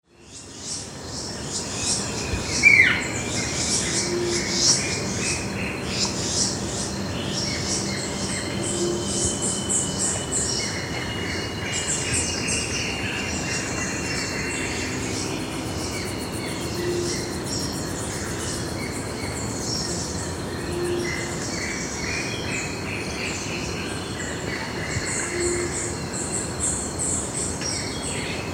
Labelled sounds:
Olive-backed Woodcreeper (Xiphorhynchus triangularis)
- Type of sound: call
- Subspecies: triangularis
- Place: Napo: km 11.6 Narupa-Loreto road, Ecuador
- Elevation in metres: 1350
- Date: 1995-12-16 05:56